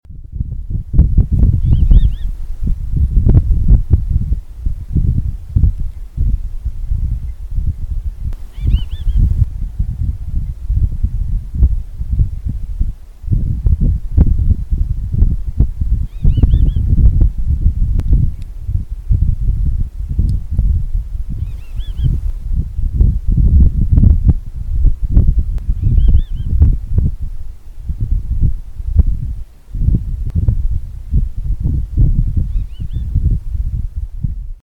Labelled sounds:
Cape Bunting (Emberiza capensis)
- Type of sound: song
- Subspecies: reidi
- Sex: male
- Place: Morija, Lesotho
- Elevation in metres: 2050
- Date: 2012-03-24 12:00
- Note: Rather distant, on edge of wind-swept plateau